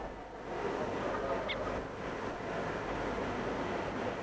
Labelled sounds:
Redwing (Turdus iliacus)
- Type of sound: nocturnal flight call
- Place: Plaça Vila VNG - Catalunya, Spain
- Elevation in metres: 20
- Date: 2022-11-19 02:21